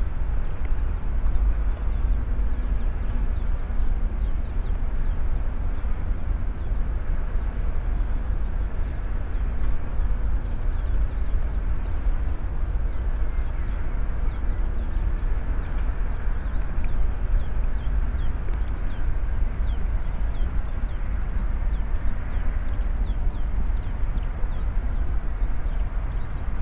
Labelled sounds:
Common Linnet (Linaria cannabina)
- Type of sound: flight call